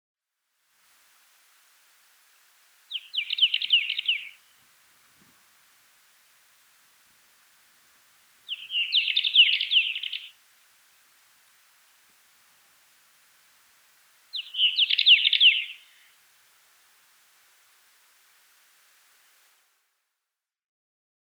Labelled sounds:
White-crowned Wheatear (Oenanthe leucopyga)
- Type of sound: song
- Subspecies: leucopyga
- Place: Rissani, Morocco
- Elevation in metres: 770
- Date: 2014-03-10 20:00
- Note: Heavy wind reduction